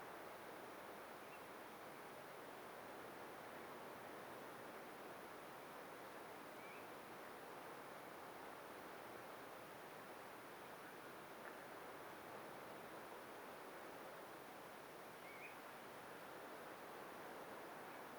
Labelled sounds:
Common Ringed Plover (Charadrius hiaticula)
- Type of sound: nocturnal flight call
- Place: Merville-Franceville-Plage, Calvados, Normandie, France
- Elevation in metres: 10
- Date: 2020-05-06 22:45